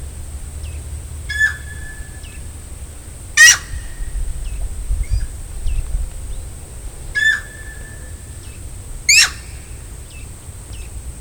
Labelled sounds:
Giant Wood Rail (Aramides ypecaha)
- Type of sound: call
- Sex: female, male
- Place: Lagoa de Sombrio, Balneário Gaivota, State of Santa Catarina, Brazil
- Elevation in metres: 0
- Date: 2014-10-24 16:00
- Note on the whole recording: Anthropogenic field with wetlands and Mimosa bimucronata trees. The entire vocalization lasted about 5 min